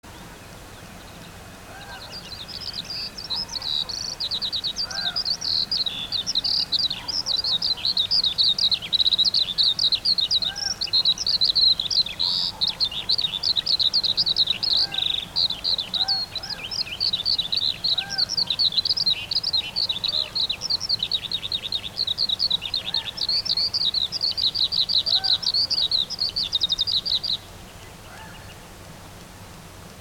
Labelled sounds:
Eurasian Skylark (Alauda arvensis)
- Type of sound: song
- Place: Khonuu, Momskiy Natsional'nyy Ulus, Respublika Sakha (Yakutiya), Russian Federation
- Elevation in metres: 200
- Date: 2021-06-07 04:00